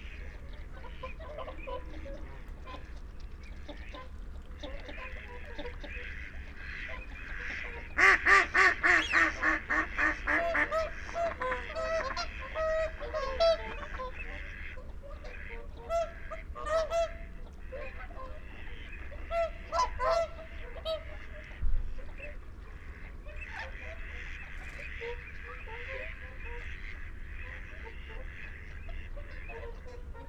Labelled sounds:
Whooper Swan (Cygnus cygnus)